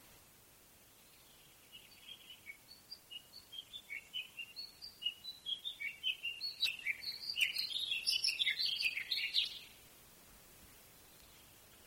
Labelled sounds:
White-browed Shortwing (Brachypteryx montana)
- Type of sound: song
- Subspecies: saturata
- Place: Mount Kerinci, West Sumatra, Sumatra, Indonesia
- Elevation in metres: 2100
- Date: 2015-02-26 14:30